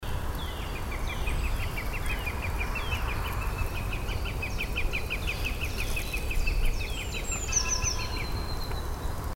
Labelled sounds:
Northern Goshawk (Accipiter gentilis)
- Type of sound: territorial call of a male near nest
- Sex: male
- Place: Munte, Torrekensstraat Belgium, Belgium
- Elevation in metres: 50
- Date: 2012-03-22 13:00
- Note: only approximate location is given for security reasons